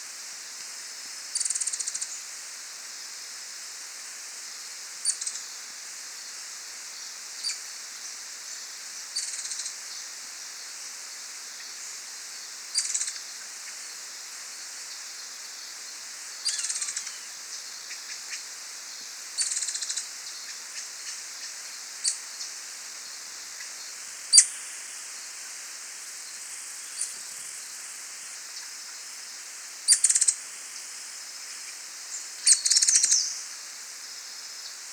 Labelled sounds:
Ferruginous Antbird (Drymophila ferruginea)
- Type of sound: alarm call, call
- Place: Rio São Gonçalo, Parati, Rio de Janeiro, Brazil
- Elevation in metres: 10
- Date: 1997-03-25 6:10